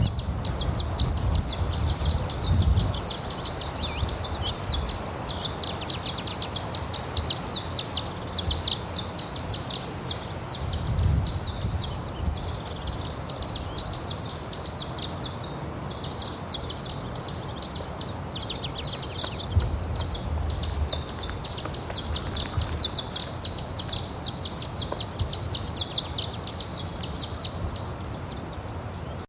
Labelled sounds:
Violet-green Swallow (Tachycineta thalassina)
- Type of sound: song